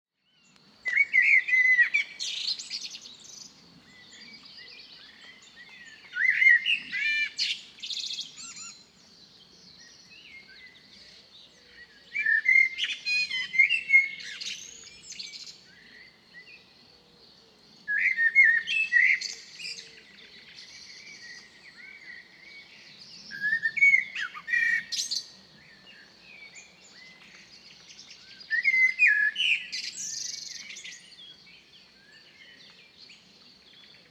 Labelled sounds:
Common Blackbird (Turdus merula)
- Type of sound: song
- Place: Saint-Ilpize, Haute-Loire, Auvergne-Rhône-Alpes, France
- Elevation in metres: 500
- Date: 2023-06-22 05:55